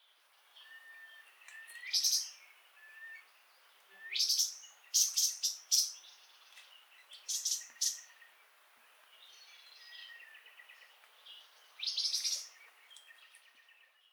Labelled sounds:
Yunnan Fulvetta (Alcippe fratercula)
- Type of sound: call
- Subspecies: fratercula
- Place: Tad Kuang Si (spring area), Luang Prabang, Laos
- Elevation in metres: 600
- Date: 2020-12-31 07:30